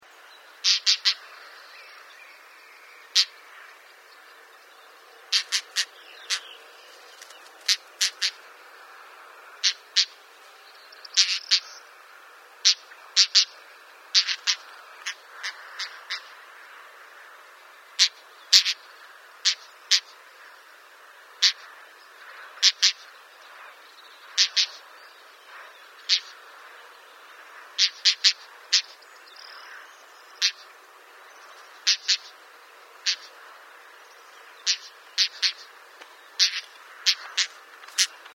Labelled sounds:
Western Black-eared Wheatear (Oenanthe hispanica)
- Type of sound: alarm call, call
- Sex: male
- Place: Bellaguarda, Les Solanes, Les Garrigues, Catalunya, Spain
- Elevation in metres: 650
- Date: 2013-06-23 08:04